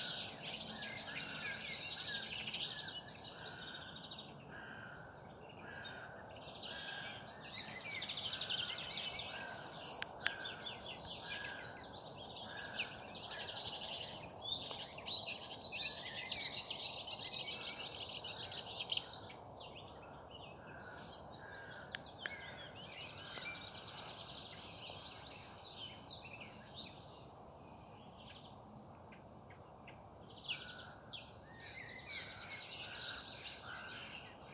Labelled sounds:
Marsh Warbler (Acrocephalus palustris)
- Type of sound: song